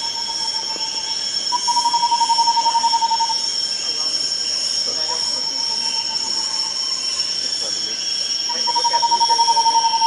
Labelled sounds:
Grey-hooded Babbler (Cyanoderma bicolor)